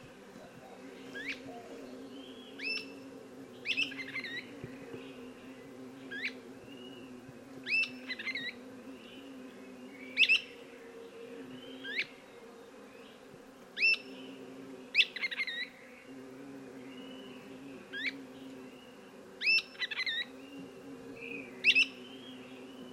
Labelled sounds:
Nutting's Flycatcher (Myiarchus nuttingi)
- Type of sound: dawn song